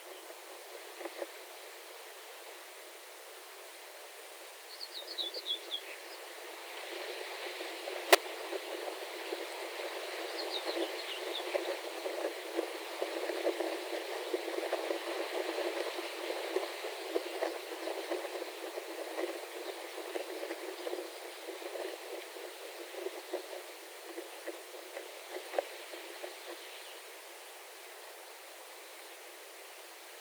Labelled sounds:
Common Whitethroat (Curruca communis)